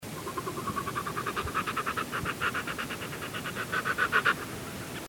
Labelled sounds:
Noble Snipe (Gallinago nobilis)
- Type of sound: song
- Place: Cotopaxi: Lagunas de Anteojos, Ecuador
- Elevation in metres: 4000
- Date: 1991-01-07 5:00